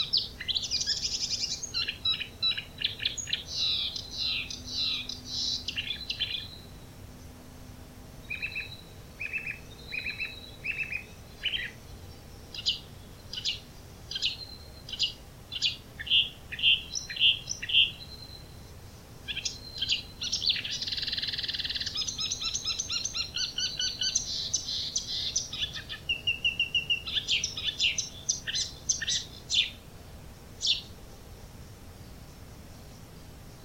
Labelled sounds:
Marsh Warbler (Acrocephalus palustris)
- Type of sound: song